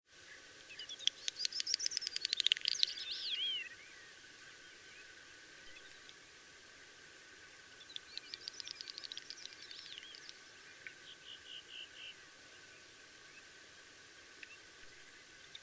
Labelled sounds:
Great Snipe (Gallinago media)
- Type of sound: song
- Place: Östen, Västergötland, Sweden
- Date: 2008-05-15